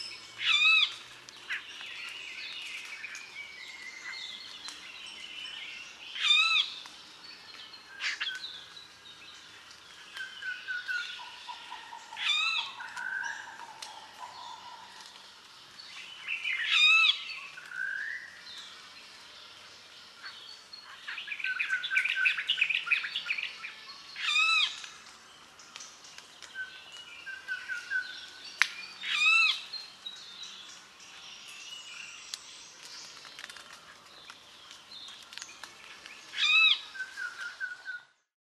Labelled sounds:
Golden-tailed Woodpecker (Campethera abingoni)
- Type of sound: call